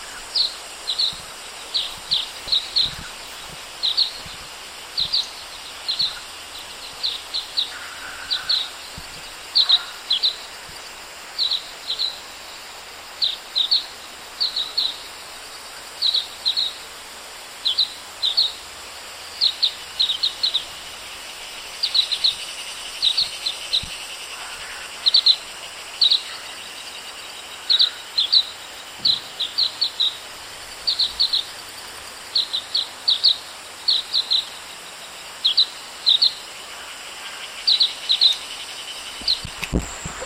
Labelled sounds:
Black-capped White-eye (Zosterops atricapilla)
- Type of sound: call
- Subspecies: clarus
- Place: Mount Kinabalu, Silau Silau Trail, Sabah, Borneo, Malaysia
- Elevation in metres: 1600
- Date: 2013-08-16 10:30